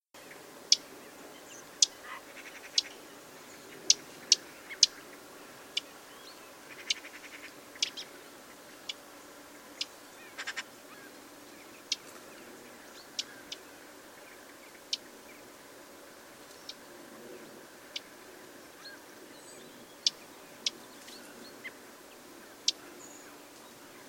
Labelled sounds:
Dusky Warbler (Phylloscopus fuscatus)
- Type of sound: call
- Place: De Cocksdorp, Texel, Noord-Holland, Netherlands
- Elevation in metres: 0
- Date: 2013-10-18 09:00
- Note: Vagrant in the dunes of Texel (Sebastepol)